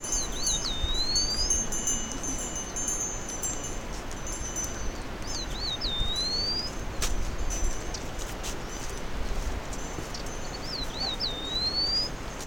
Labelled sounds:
Aberrant Bush Warbler (Horornis flavolivaceus)
- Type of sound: song
- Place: Kedarnath, Rudraprayag, Uttarakhand, India
- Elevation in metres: 3500
- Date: 2019-08-05 11:04